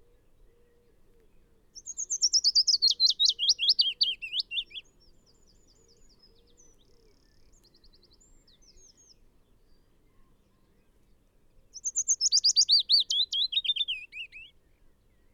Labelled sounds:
Willow Warbler (Phylloscopus trochilus)
- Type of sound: song